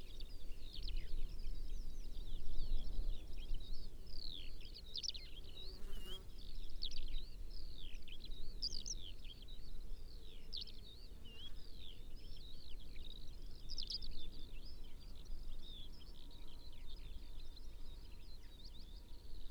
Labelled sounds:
Eurasian Skylark (Alauda arvensis)